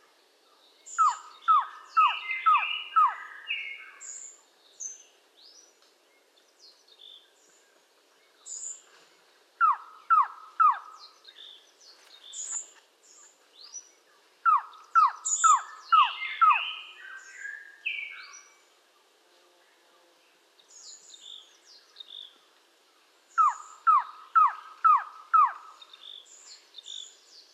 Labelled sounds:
Mountain Trogon (Trogon mexicanus)
- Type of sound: song